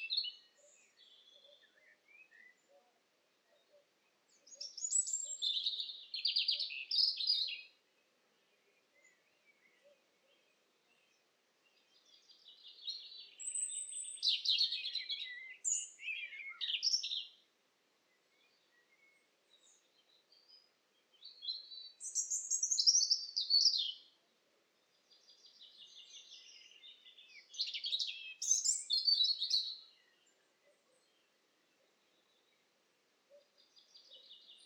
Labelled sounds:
European Robin (Erithacus rubecula)
- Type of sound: song